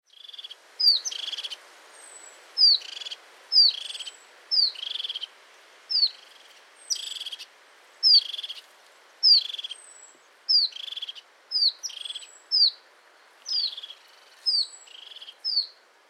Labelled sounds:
European Crested Tit (Lophophanes cristatus)
- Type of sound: call
- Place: Embalse da Fervenza, Brandomil, Zas, Galicia, Spain
- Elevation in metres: 280
- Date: 2023-06-27 19:00